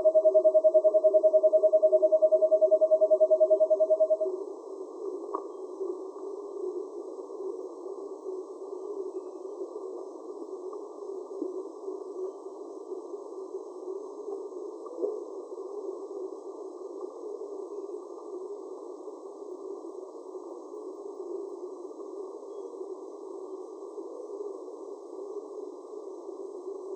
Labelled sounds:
Tawny-bellied Screech Owl (Megascops watsonii)
- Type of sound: song